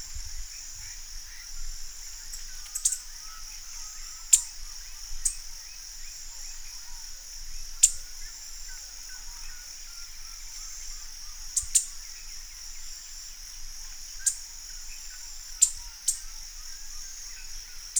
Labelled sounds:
Hooded Tanager (Nemosia pileata)
- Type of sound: canto